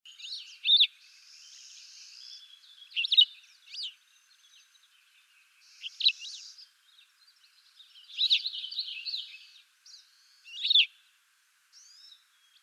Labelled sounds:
Cassin's Finch (Haemorhous cassinii)
- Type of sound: call
- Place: Wheeler Peak CG, Great Basin NP, Nevada, United States
- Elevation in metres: 3000
- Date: 2018-06-08 05:53